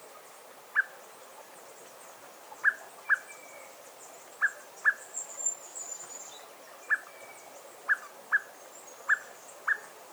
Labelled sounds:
Blackish Tapaculo (Scytalopus latrans)
- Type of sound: call